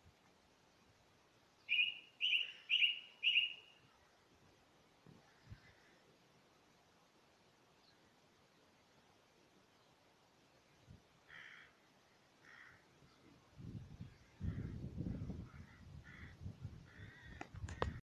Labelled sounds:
Song Thrush (Turdus philomelos)
- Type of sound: Song